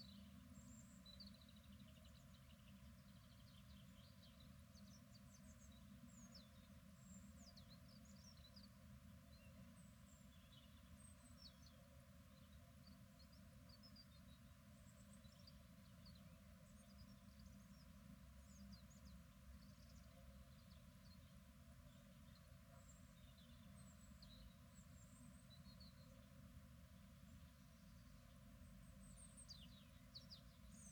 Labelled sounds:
Song Thrush (Turdus philomelos)